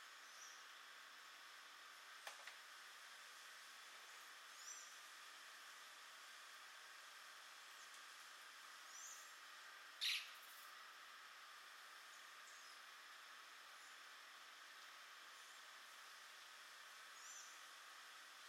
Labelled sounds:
Social Flycatcher (Myiozetetes similis)
- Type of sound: song